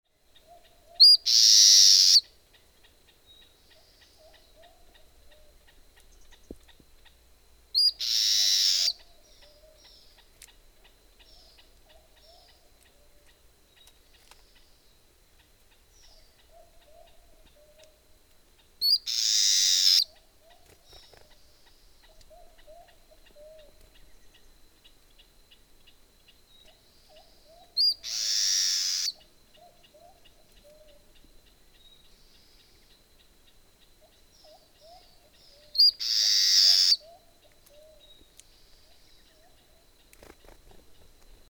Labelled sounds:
Ochre-rumped Antbird (Drymophila ochropyga)
- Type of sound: song
- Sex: male
- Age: adult
- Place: Boa Nova, Bahia, Brazil
- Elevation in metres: 1000
- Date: 2020-07-15 08:30